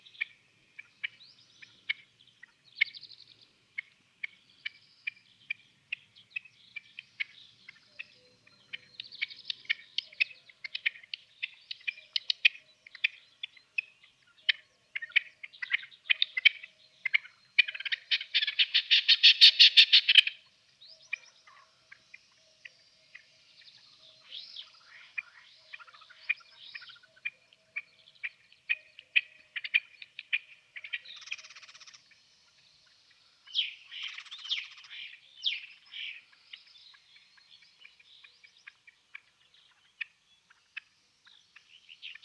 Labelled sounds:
Rock Partridge (Alectoris graeca)
- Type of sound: call, song
- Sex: female, male
- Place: Arrondissement de Thonon-les-Bains (near Vacheresse), Haute-Savoie, Auvergne-Rhône-Alpes, France
- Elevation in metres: 1700
- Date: 2022-06-06 07:00